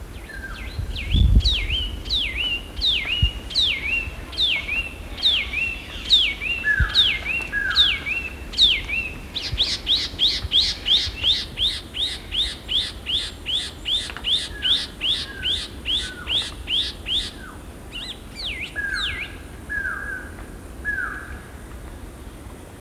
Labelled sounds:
Makira Cicadabird (Edolisoma salomonis)